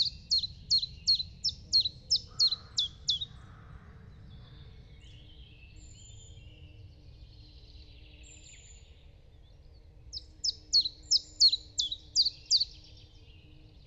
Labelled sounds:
Common Chiffchaff (Phylloscopus collybita)
- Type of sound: song